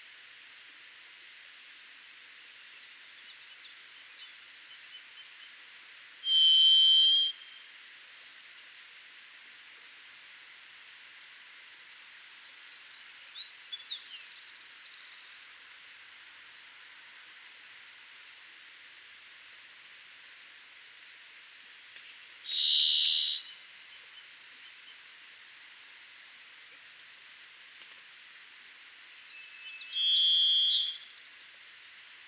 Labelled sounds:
Varied Thrush (Ixoreus naevius)
- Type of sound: song